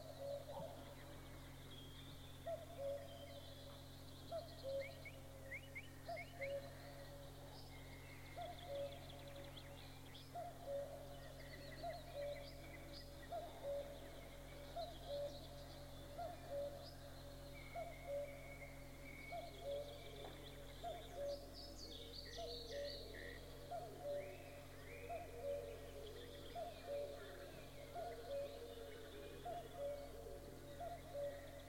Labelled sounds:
Common Cuckoo (Cuculus canorus)
- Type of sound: song